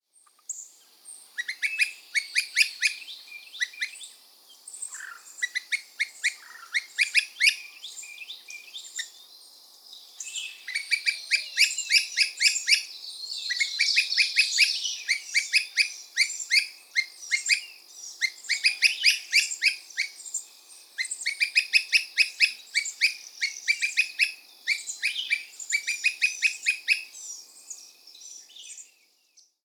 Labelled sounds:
Great Crested Flycatcher (Myiarchus crinitus)
- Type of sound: alarm call
- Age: adult
- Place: Skidaway Island, Chatham County, GA USA, United States
- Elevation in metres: 3
- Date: 2021-05-22 07:00
- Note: Much chatter probably at my presence, but I am down there almost every day and have not heard it before. Perhaps they are now on the nest or fledging young which would make sense